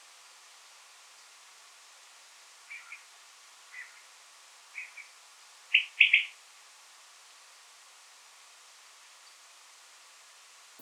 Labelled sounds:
Common Quail (Coturnix coturnix)
- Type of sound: flight call, nocturnal flight call
- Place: Arnhem, Arnhem, Gelderland, Netherlands
- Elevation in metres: 10
- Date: 2019-07-13 03:41